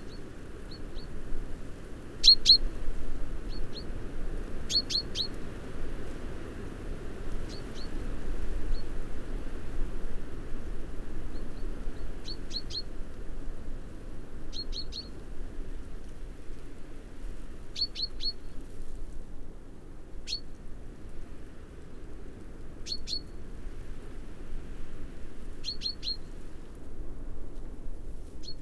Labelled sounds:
Common Chaffinch (Fringilla coelebs)
- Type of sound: call